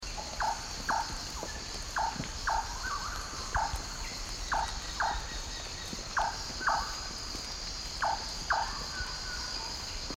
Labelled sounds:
Large-tailed Nightjar (Caprimulgus macrurus)
- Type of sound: song
- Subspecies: schlegelii
- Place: Varirata National Park, Central Province, Papua New Guinea
- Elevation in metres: 750
- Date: 1996-08-19